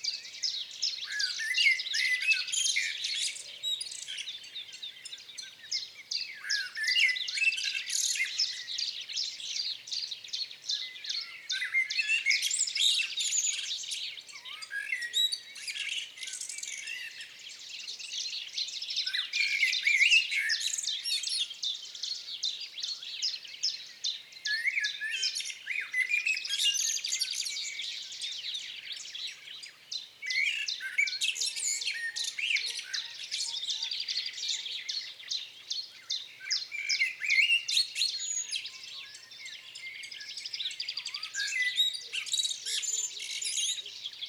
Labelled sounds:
Common Blackbird (Turdus merula)
- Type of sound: song